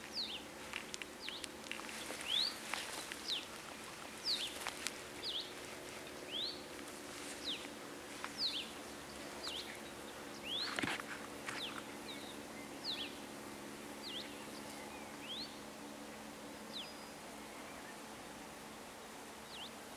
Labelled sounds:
Long-billed Pipit (Anthus similis)
- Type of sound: song
- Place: Amman, Amman Governorate, Jordan
- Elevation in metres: 700
- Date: 2023-04-04 11:00